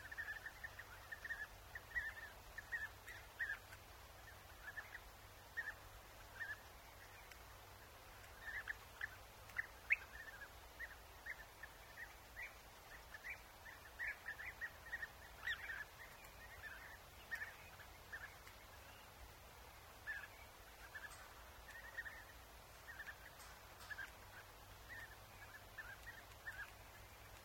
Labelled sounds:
European Bee-eater (Merops apiaster)